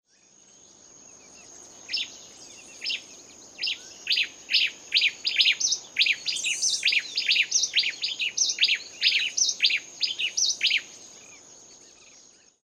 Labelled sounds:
Superciliated Wren (Cantorchilus superciliaris)
- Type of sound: call
- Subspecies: superciliaris
- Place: Guayas: "Ecuasal", near Salinas, Santa Elena Peninsula, Ecuador
- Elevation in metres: 10